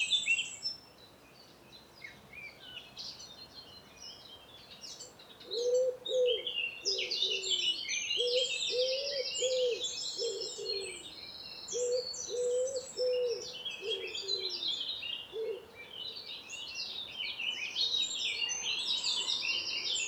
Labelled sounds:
Common Wood Pigeon (Columba palumbus)
- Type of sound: song